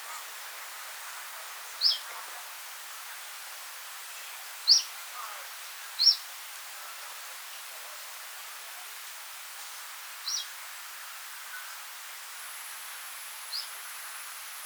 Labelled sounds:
Common Chiffchaff (Phylloscopus collybita)
- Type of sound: call
- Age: juvenile
- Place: Valleraugue, Gard, Occitanie, France
- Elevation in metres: 1400
- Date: 2017-07-14 10:00